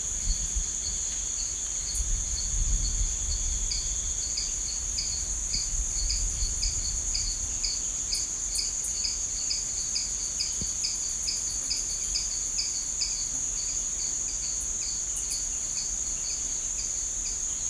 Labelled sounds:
Madagascar Yellowbrow (Crossleyia xanthophrys)
- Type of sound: call